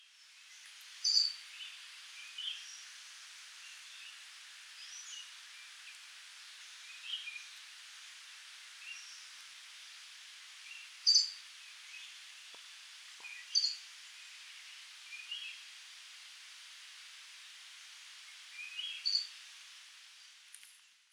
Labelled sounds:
Alström's Warbler (Phylloscopus soror)
- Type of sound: call
- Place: Tad Fane, Paksong KM38, Champasak, Laos
- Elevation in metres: 950
- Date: 2022-01-30 07:45
- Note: A few contact calls by a single bird feeding in lower storey in the forest